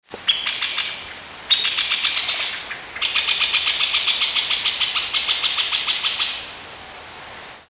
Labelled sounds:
Great Spotted Woodpecker (Dendrocopos major)
- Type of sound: alarm call
- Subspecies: pinetorum
- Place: Belgrad Ormanı, İstanbul, Turkey
- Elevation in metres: 190
- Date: 2008-12-29 10:30